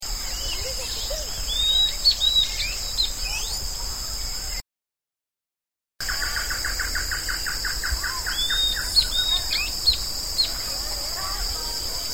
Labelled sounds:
Southern Beardless Tyrannulet (Camptostoma obsoletum)
- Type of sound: call
- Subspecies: cinerascens
- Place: Hamburgo, Riberalta, Beni, Bolivia
- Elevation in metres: 135
- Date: 1994-04-01 6:45